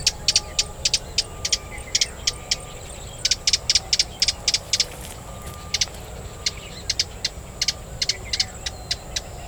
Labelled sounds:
Baikal Bush Warbler (Locustella davidi)
- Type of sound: call
- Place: North 24 Parganas (near Karana Madhabpur), Presidency Division, West Bengal, India
- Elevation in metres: 10
- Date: 2023-03-29 15:30